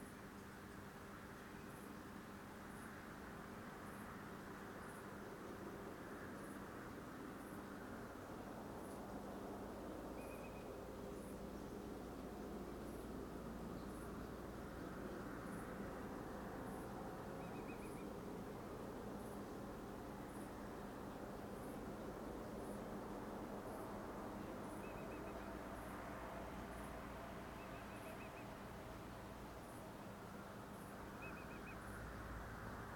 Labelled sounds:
Eurasian Whimbrel (Numenius phaeopus)
- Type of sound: nocturnal flight call
- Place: Arrondissement de Saint-Brieuc (near Saint-Brieuc), Côtes-d'Armor, Bretagne, France
- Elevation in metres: 100
- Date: 2022-08-16 00:00